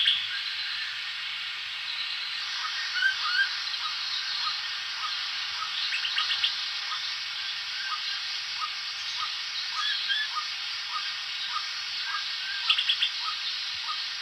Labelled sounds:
Black-capped Bulbul (Rubigula melanicterus)